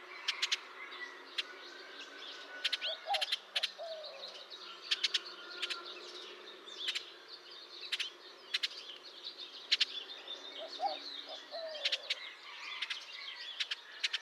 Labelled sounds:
Hooded Oriole (Icterus cucullatus)
- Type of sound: call